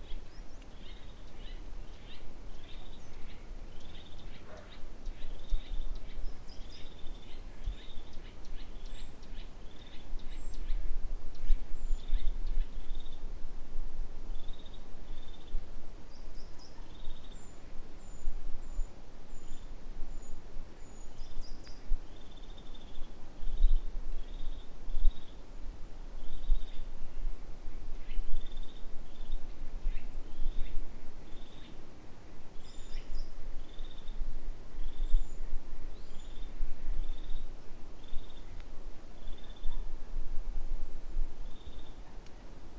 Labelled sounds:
Coal Tit (Periparus ater)
- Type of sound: call